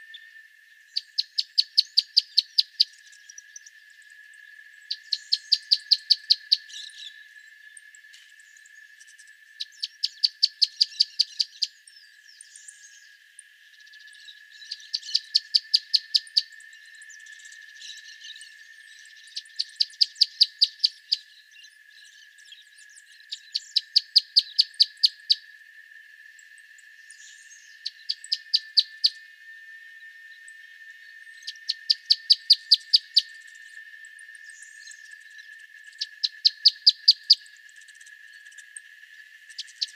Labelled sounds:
Bolivian Earthcreeper (Tarphonomus harterti)